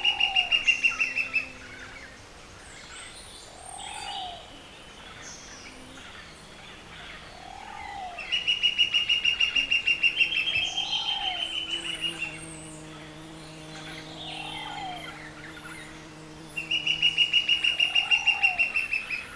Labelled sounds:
Western Fire-eye (Pyriglena maura)